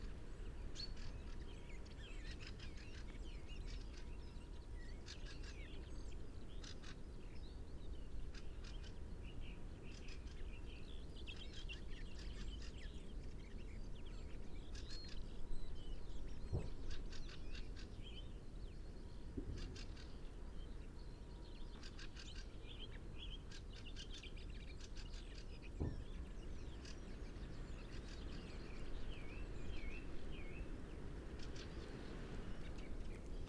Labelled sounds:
Fieldfare (Turdus pilaris)
- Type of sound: call, flight call
- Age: adult
- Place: Ryedale District, (near Helperthorpe), North Yorkshire, England, United Kingdom
- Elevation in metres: 80
- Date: 2021-03-12 07:14